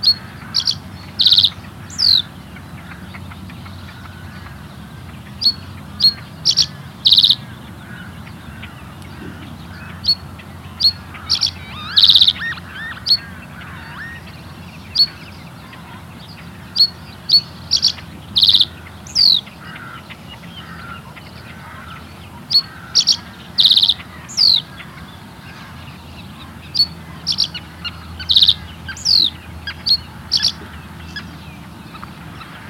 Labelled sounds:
Common Reed Bunting (Emberiza schoeniclus)
- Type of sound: song